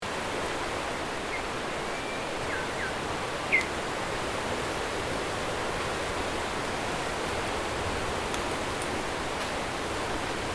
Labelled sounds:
Antioquia Wren (Thryophilus sernai)
- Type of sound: song
- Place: Liborina, Antioquia, Colombia
- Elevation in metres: 460
- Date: 2017-07-21 08:00
- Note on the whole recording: Almost sure same male as XC433485. Same habitat conditions